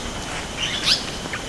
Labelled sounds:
Amur Paradise Flycatcher (Terpsiphone incei)
- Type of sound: call
- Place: Singapore Botanic Gardens, Singapore
- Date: 2021-09-29 10:23